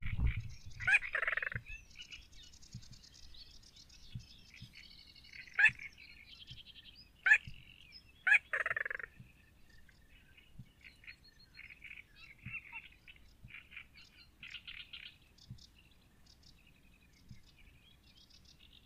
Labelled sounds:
Little Crake (Zapornia parva)
- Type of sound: call
- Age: adult
- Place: Gmina Koniecpol (near Okołowice), Częstochowa County, Silesian Voivodeship, Poland
- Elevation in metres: 220
- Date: 2023-06-17 06:30
- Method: in the hand